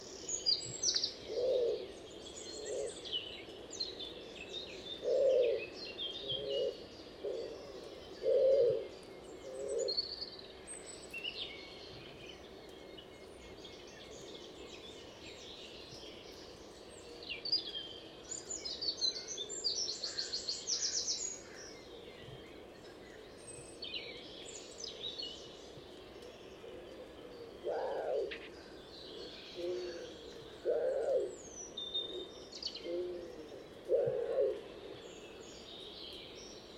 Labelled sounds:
Stock Dove (Columba oenas)
- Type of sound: song
- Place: Bernissart, Hainaut, Wallonie, Belgium
- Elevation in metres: 20
- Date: 2021-05-20 07:07